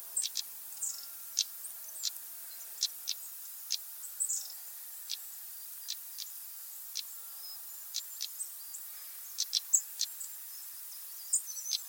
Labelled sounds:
European Stonechat (Saxicola rubicola)
- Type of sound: call
- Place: Sete Fontes, São Victor (near Braga) Braga, Portugal
- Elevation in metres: 220
- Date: 2022-05-31 11:03